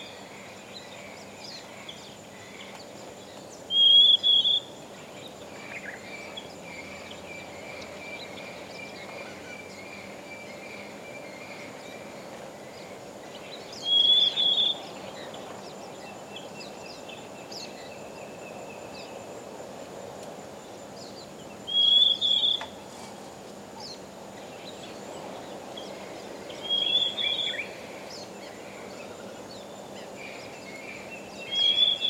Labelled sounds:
Grey Tit-Flycatcher (Myioparus plumbeus)
- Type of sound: song